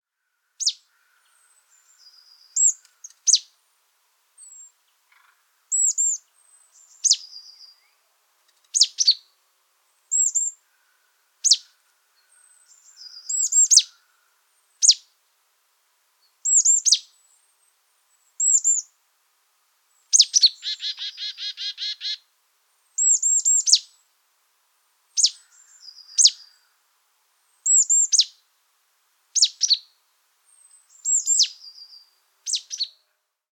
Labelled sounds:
Marsh Tit (Poecile palustris)
- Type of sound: song
- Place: Håa, Levanger, Nord-Trøndelag, Norway
- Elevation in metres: 10
- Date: 2022-03-21 17:00